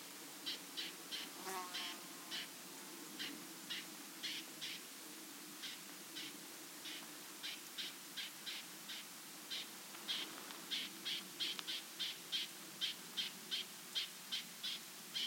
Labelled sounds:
Bewick's Wren (Thryomanes bewickii)
- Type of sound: call